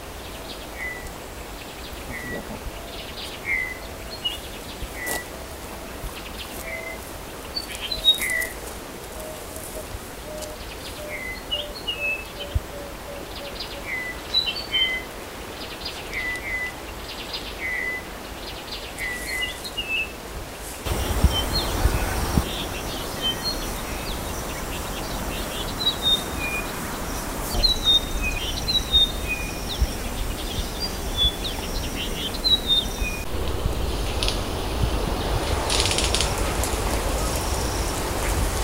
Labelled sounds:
Brown-throated Wattle-eye (Platysteira cyanea)
- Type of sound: song